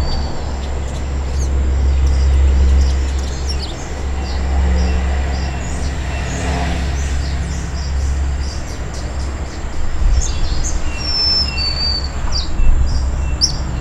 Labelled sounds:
Scaly-breasted Hummingbird (Phaeochroa cuvierii)
- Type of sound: song